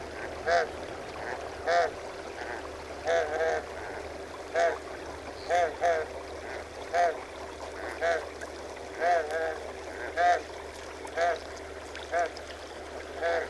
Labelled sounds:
Barnacle Goose (Branta leucopsis)
- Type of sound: call
- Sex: female, male
- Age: juvenile
- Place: Ny-Ålesund, Svalbard, Norway
- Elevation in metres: 10
- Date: 2014-07-07 21:00